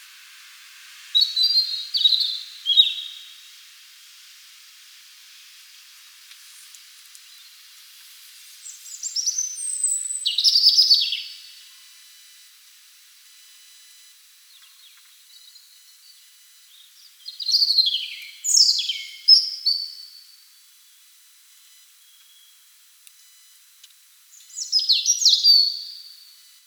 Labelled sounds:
European Robin (Erithacus rubecula)
- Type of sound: song